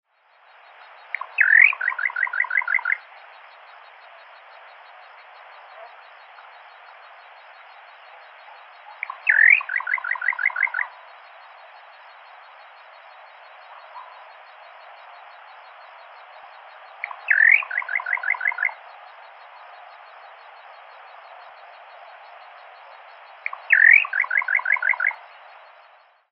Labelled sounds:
Little Nightjar (Setopagis parvula)
- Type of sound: song
- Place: Reserva Otamendi, Campana, Buenos Aires, Argentina
- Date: 2001-11-19